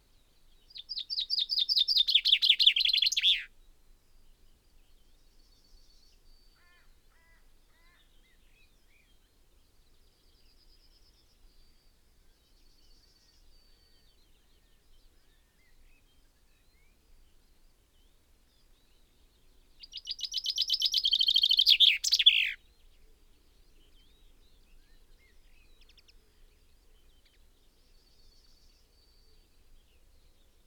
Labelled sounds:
Common Chaffinch (Fringilla coelebs)
- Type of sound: song